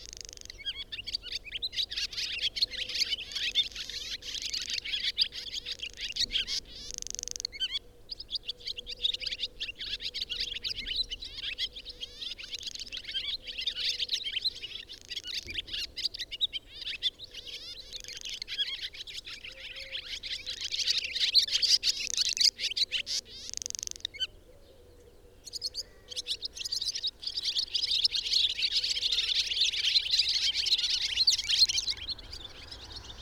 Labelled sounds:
Barn Swallow (Hirundo rustica)
- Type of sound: song